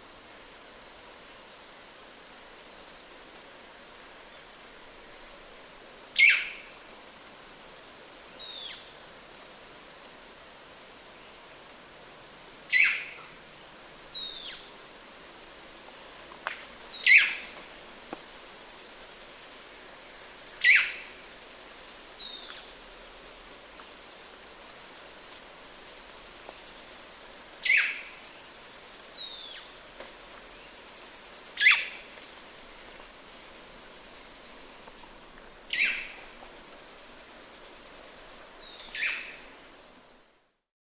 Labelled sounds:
Ivory-billed Woodcreeper (Xiphorhynchus flavigaster)
- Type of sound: song and call